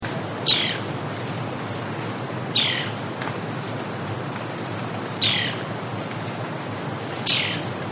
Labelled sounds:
Southern Chestnut-tailed Antbird (Sciaphylax hemimelaena)
- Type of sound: alarm call
- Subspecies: hemimelaena
- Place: Hotel El Puente, Villa Tunari, Cochabamba, Bolivia
- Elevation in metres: 350
- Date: 1998-05-27 8:03
- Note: LNS #101702